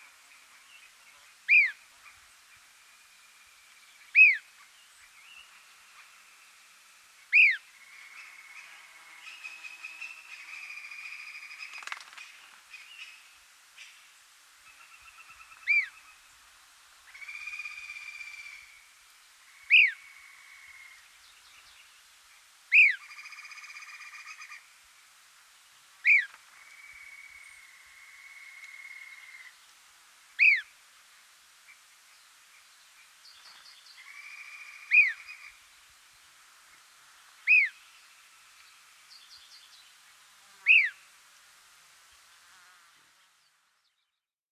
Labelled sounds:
White-crested Elaenia (Elaenia albiceps)
- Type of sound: call